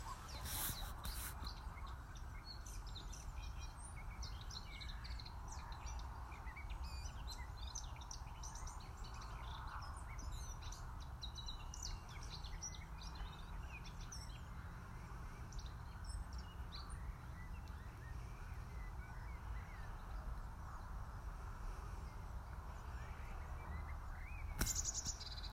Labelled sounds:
Garden Warbler (Sylvia borin)
- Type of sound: song
- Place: Avelgem, West Flanders, Flanders, Belgium
- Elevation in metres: 22
- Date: 2018-04-18 18:30